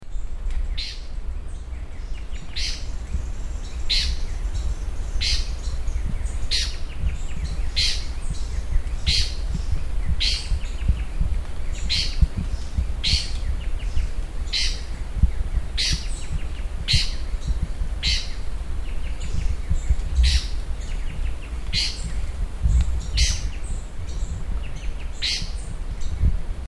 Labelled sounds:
Pale-browed Treehunter (Cichlocolaptes leucophrus)
- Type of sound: call
- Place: Juquitiba, São Paulo, Brazil
- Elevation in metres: 700
- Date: 2011-04-06 05:30
- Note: FNJV 30204